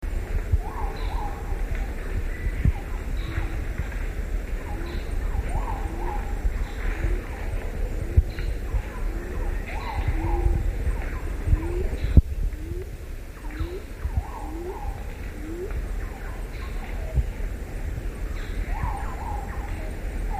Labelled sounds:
Superb Pitta (Pitta superba)
- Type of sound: call
- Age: adult
- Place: Rossun area, Manus District, Manus Province, Papua New Guinea
- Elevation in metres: 180
- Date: 2002-04-01 07:30